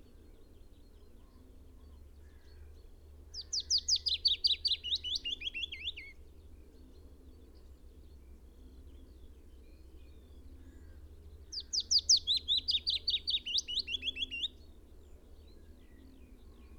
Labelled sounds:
Willow Warbler (Phylloscopus trochilus)
- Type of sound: song